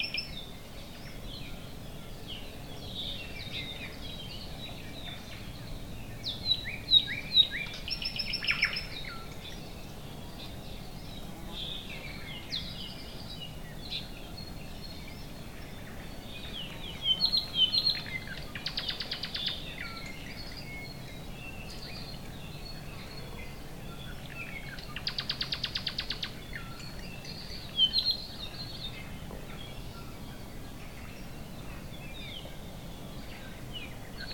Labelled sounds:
Hawaii Akepa (Loxops coccineus)
- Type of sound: song